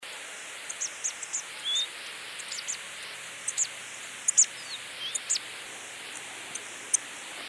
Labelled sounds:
Grassland Yellow Finch (Sicalis luteola)
- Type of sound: call
- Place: Santa Maria da Boa Vista, Pernambuco, Brazil
- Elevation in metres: 370
- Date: 1998-02-04 6:22